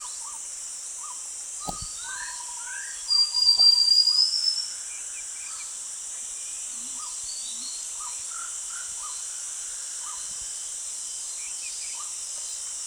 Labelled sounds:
Grey-throated Babbler (Stachyris nigriceps)
- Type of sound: call, song
- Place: Chong Yen, Mae Wong, Thailand
- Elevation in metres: 1000
- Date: 2021-03-05 08:00